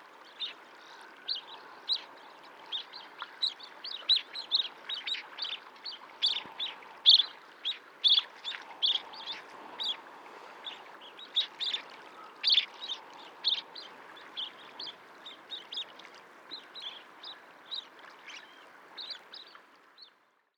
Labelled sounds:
Aleutian Tern (Onychoprion aleuticus)
- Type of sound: call